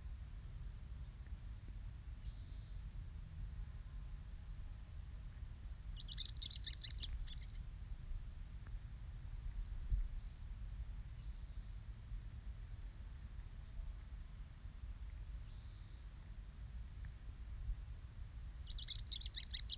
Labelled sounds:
Rufous-crowned Sparrow (Aimophila ruficeps)
- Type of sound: song